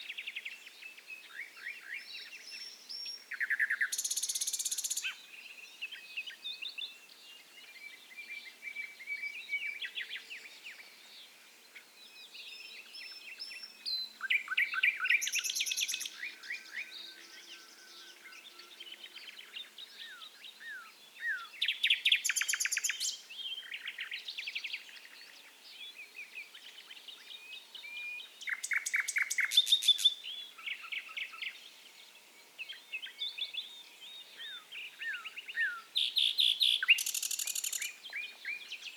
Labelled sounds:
Common Nightingale (Luscinia megarhynchos)
- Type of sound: song